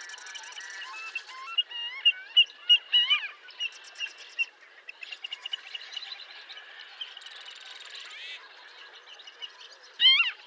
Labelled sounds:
Franklin's Gull (Leucophaeus pipixcan)
- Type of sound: call